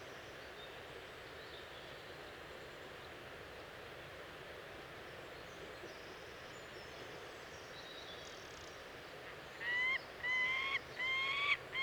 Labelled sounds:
Peregrine Falcon (Falco peregrinus)
- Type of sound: call